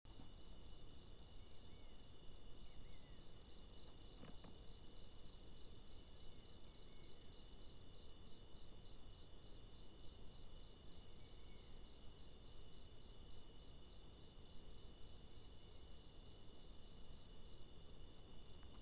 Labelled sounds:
Great Eared Nightjar (Lyncornis macrotis)
- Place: Valparai, India
- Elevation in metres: 850
- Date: 2021-01-08 19:00